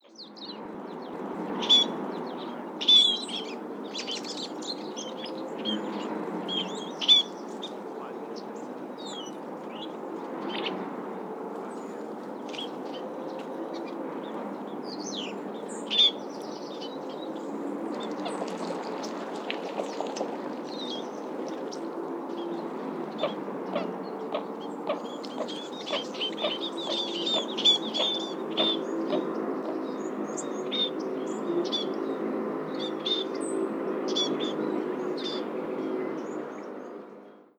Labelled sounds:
Scaly-breasted Munia (Lonchura punctulata)
- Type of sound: call
- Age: adult
- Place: Morro Bay State Park Campground (near Morro Bay), San Luis Obispo County, California, United States
- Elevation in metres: 0
- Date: 2018-10-13 10:16